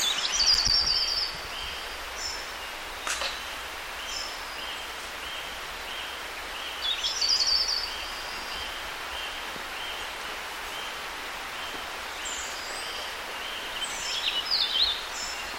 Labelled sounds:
Lompobattang Leaf Warbler (Phylloscopus sarasinorum)
- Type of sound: song
- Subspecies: nesophilus
- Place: Lore Lindu National Park, Sulawesi, Indonesia
- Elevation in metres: 1900
- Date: 2014-09-09 09:30